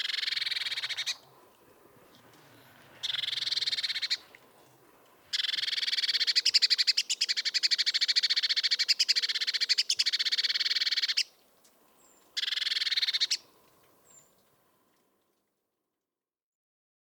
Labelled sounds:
Eurasian Blue Tit (Cyanistes caeruleus)
- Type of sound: song